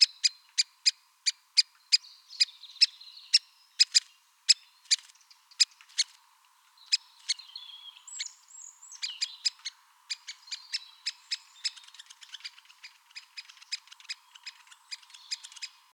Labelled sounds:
Lesser Spotted Woodpecker (Dryobates minor)
- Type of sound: call